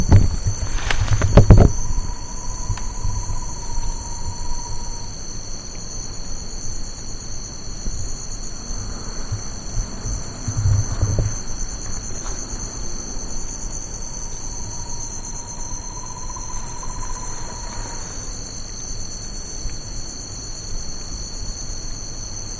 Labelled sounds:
Buff-fronted Owl (Aegolius harrisii)
- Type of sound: song
- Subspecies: harrisii
- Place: Reserva Jorupe, near entrance, Macara, Loja, Ecuador
- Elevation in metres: 550
- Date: 2020-02-07 19:30